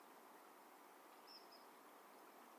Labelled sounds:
Tree Pipit (Anthus trivialis)
- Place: Arrondissement de Saint-Jean-d'Angély (near Saint-Savinien), Charente-Maritime, Nouvelle-Aquitaine, France
- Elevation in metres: 20
- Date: 2022-08-27 01:00
- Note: limicole ?